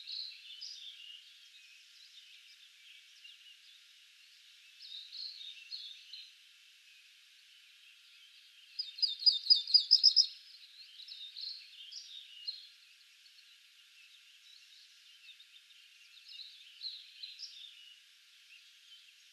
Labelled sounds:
Audubon's Warbler (Setophaga auduboni)
- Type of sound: song